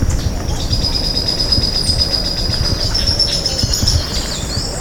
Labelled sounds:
Buff-fronted Foliage-gleaner (Dendroma rufa)
- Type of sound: song
- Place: Parque Provincial Araucaria, San Pedro, Misiones, Argentina
- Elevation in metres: 550
- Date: 2019-04-04 08:00